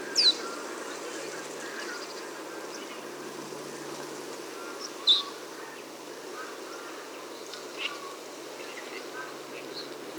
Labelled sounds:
Common Reed Bunting (Emberiza schoeniclus)
- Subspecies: schoeniclus